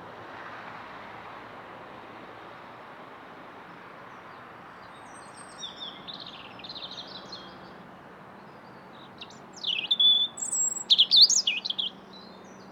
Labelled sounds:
European Robin (Erithacus rubecula)
- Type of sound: song